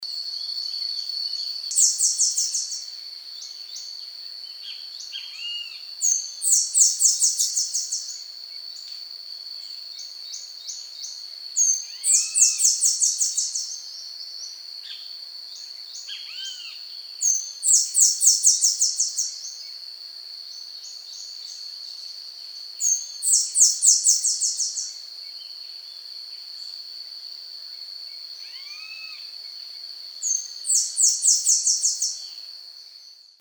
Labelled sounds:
Saffron-billed Sparrow (Arremon flavirostris)
- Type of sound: song
- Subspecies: polionotus
- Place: Iguazu National Park, Misiones, Argentina
- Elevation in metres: 175
- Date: 2002-11-19 05:50
- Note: Trail to the falls. Secondary humid forest